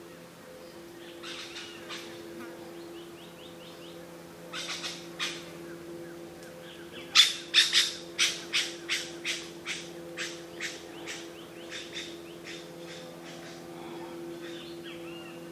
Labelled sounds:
Yellow-rumped Cacique (Cacicus cela)
- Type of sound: call
- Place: Condomínio Mansões do Araguaia - Nova Crixás, Goiás, Brazil
- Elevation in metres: 240
- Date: 2023-10-14 12:40